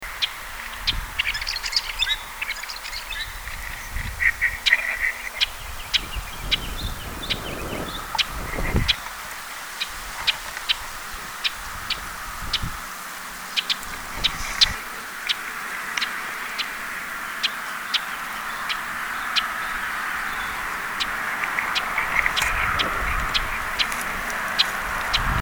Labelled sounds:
Rusty Blackbird (Euphagus carolinus)
- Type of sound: call
- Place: West of Glennallen, Route 1, Valdez-Cordova, Alaska, United States
- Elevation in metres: 600
- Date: 2015-06-07 16:01